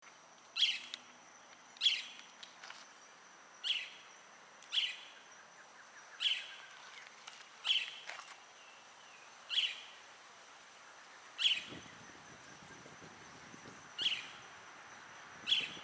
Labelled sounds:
Boat-billed Flycatcher (Megarynchus pitangua)
- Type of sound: song
- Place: Campo Grande, Mato Grosso do Sul, Brazil
- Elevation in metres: 650
- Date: 2017-04-08 08:30
- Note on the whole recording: Recording high-pass filtered and spliced. Urban parkland near forest reserve